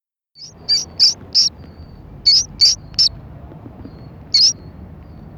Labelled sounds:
Killdeer (Charadrius vociferus)
- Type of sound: bird in hand, call, hatchling or nestling
- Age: nestling
- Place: Ecoparque Sabana, Colombia
- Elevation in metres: 2600
- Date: 2019-04-24 10:00
- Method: field recording, in the hand